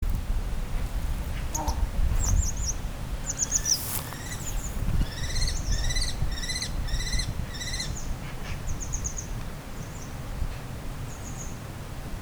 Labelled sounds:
Common Kestrel (Falco tinnunculus)
- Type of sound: call
- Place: Zhabagly, South Kazakhstan province, Kazakhstan
- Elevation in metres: 1700
- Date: 2014-05-14 12:30